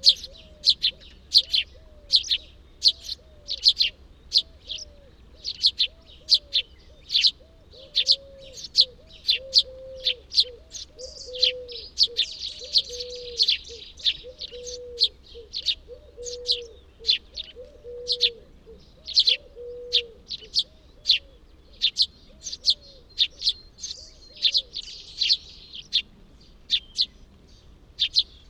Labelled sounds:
Eurasian Tree Sparrow (Passer montanus)
- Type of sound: call